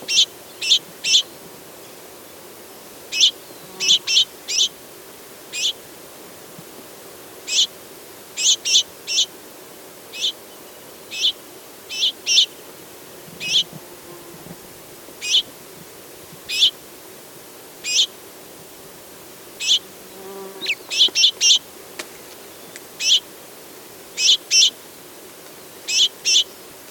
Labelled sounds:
House Finch (Haemorhous mexicanus)
- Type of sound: begging call